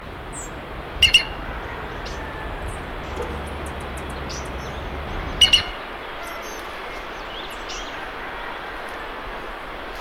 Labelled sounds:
Black-chested Jay (Cyanocorax affinis)
- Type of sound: call
- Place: La Azulita road, Merida, Venezuela
- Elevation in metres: 1200
- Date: 1995-02-27 08:00
- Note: ID certainty 100%. (Archiv. tape 15 side B track 17 seq. A)